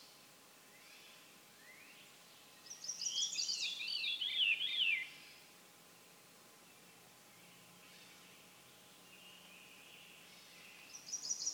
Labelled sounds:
Veery (Catharus fuscescens)
- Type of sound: alarm call